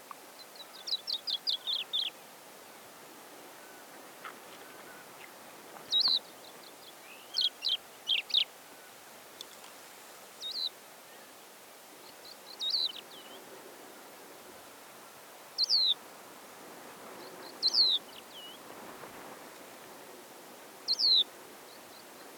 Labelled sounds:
Red-capped Lark (Calandrella cinerea)
- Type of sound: song